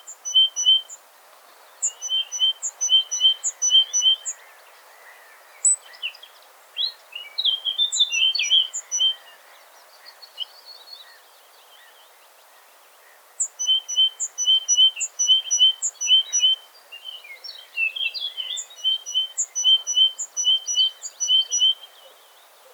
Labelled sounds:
Great Tit (Parus major)
- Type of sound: call